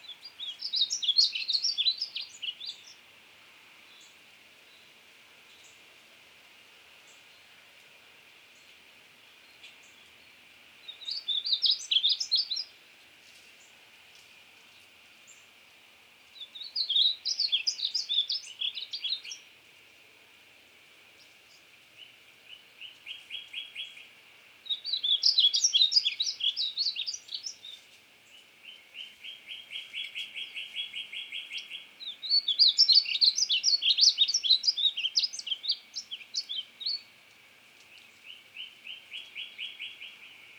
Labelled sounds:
Painted Bunting (Passerina ciris)